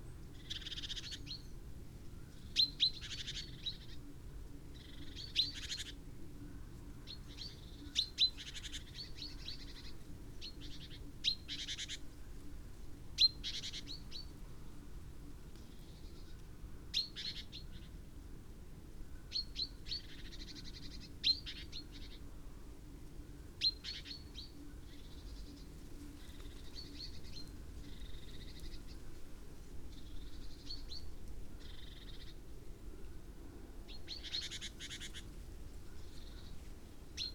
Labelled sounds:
Great Tit (Parus major)